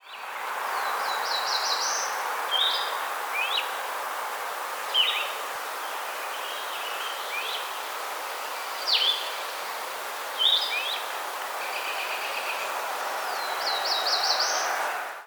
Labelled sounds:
Black-throated Blue Warbler (Setophaga caerulescens)
- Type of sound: song
- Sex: male
- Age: adult
- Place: Foothills Land Conservancy, Franklin Cty, Maine, United States
- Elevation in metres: 180
- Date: 2017-06-09 7:11